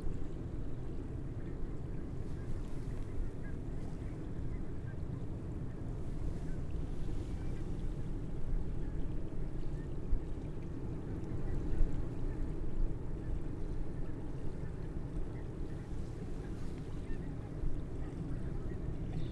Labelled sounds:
Pink-footed Goose (Anser brachyrhynchus)